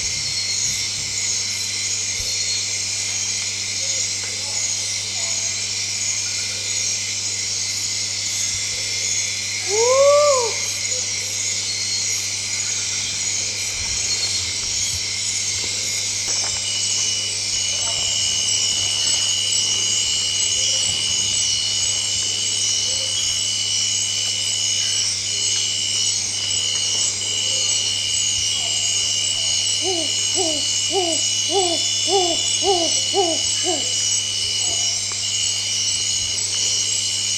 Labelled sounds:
Mottled Owl (Strix virgata)
- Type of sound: call